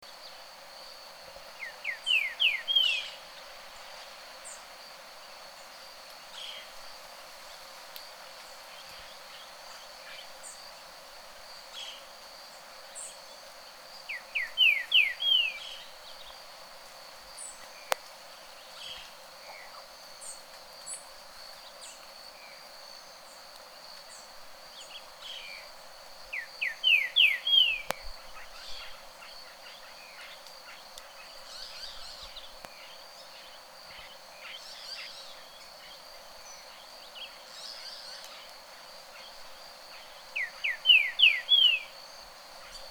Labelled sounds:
Green-winged Saltator (Saltator similis)
- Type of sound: song
- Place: Porto Seguro, Bahia, Brazil
- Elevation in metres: 80
- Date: 2017-05-17 07:00
- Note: possible escape from captivity. FCF2116 - Fonoteca Casa da Floresta